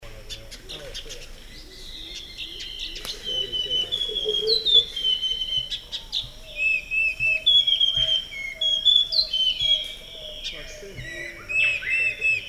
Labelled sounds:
Yellow-bellied Gerygone (Gerygone chrysogaster)
- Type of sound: song
- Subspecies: chrysogaster
- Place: Varirata National Park, Central Province, Papua New Guinea
- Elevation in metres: 850
- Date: 2007-06-20 11:20